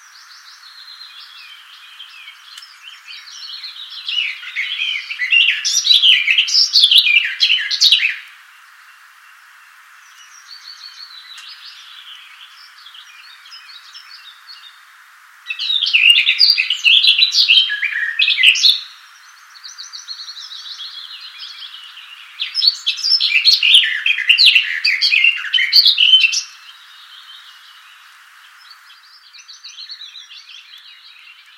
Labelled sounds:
Garden Warbler (Sylvia borin)
- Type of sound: song